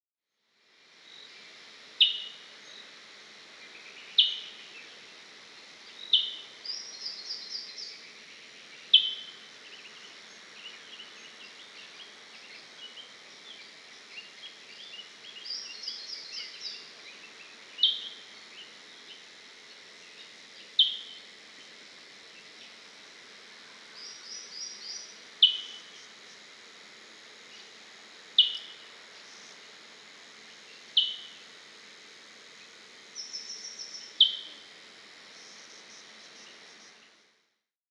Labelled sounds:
Graceful Honeyeater (Microptilotis gracilis)
- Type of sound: call
- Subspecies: imitatrix
- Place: Russell River NP, Queensland, Australia
- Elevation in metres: 10
- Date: 2020-01-21 08:30